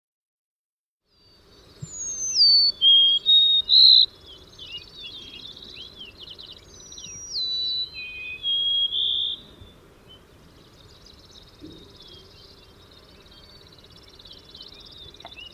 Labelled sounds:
Golden-crowned Sparrow (Zonotrichia atricapilla)
- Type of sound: song
- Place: Fraser-Fort George G, Fraser-Fort George, British Columbia, Canada
- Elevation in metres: 1600
- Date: 2018-07-08 10:00
- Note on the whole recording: Bird calling from a small island of stunted conifers in the alpine